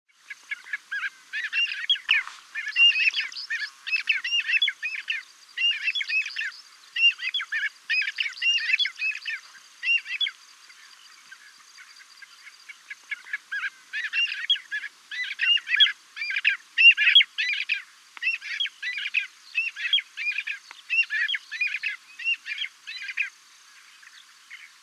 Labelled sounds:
Red-winged Francolin (Scleroptila levaillantii)
- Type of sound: song
- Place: Plains around Chelinda, Nyika NP, Malawi
- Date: 2017-12-09 17:30